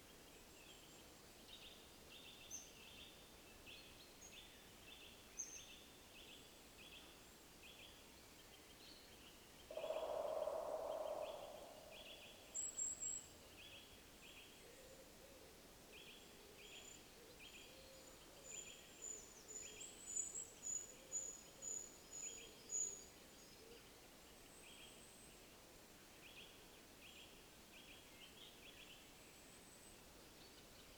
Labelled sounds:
Eurasian Treecreeper (Certhia familiaris)
- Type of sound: song